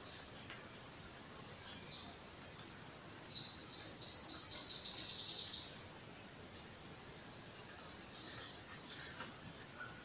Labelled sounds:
Dot-winged Antwren (Microrhopias quixensis)
- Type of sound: song